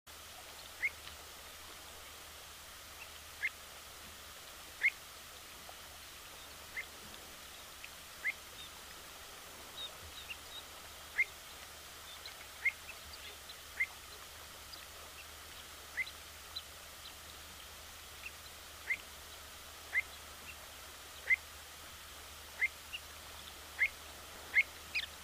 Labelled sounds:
Pied Avocet (Recurvirostra avosetta)
- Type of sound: call
- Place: salinas de bonanza, sanlúcar de barrameda, cádiz, andalucía, Spain
- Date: 2016-08-07
- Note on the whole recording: Grabación tomada con audiotrampeo en un cristalizador de salinas